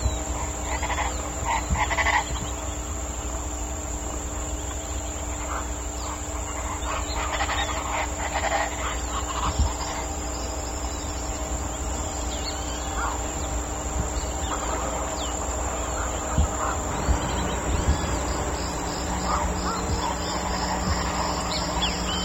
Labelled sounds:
Colombian Chachalaca (Ortalis columbiana)
- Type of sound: song